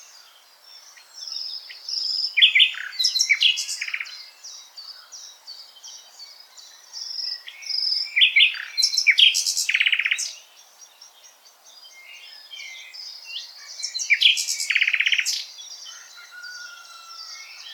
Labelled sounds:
Common Nightingale (Luscinia megarhynchos)
- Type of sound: song